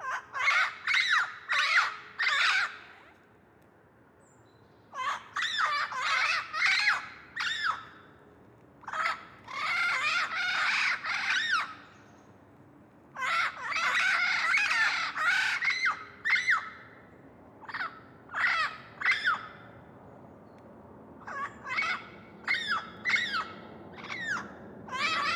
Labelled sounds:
Yellow-headed Amazon (Amazona oratrix)
- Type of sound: call